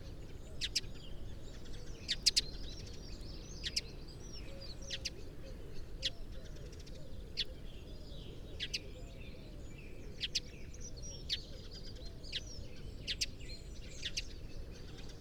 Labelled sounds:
Eurasian Tree Sparrow (Passer montanus)
- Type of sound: call